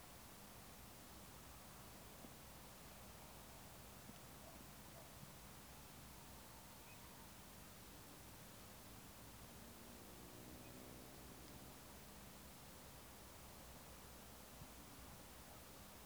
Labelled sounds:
European Golden Plover (Pluvialis apricaria)
- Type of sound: call